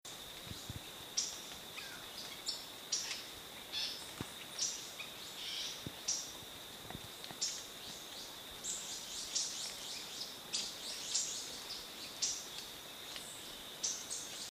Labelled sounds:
Black-goggled Tanager (Trichothraupis melanops)
- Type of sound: song
- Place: Araponga, Minas Gerais, Brazil
- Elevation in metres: 950
- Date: 2013-06-01 07:30